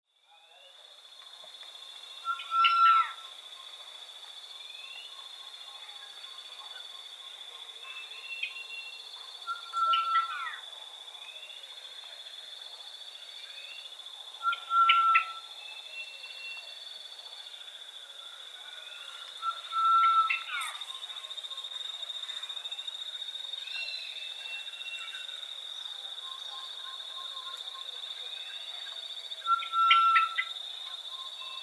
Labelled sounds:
Brown Illadopsis (Illadopsis fulvescens)
- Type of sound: call, song
- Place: Bigodi Swamp, southeast of Kibale NP, Bunyoro, Uganda
- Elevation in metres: 1200
- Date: 2015-03-06 06:50
- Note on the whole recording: Same individuals featured in XC265443. Habitat: secondary evergreen forest, swamp, garden